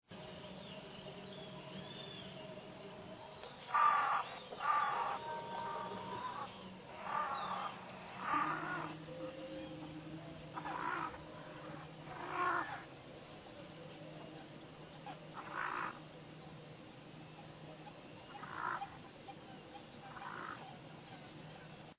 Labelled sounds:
Rosy-billed Pochard (Netta peposaca)
- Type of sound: call
- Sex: male
- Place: Estancia La Candelaria, Lobos, Buenos Aires, Argentina
- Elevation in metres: 30
- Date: 1978-07-30 16:30
- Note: Calls of two male ducks. In open water near a paved road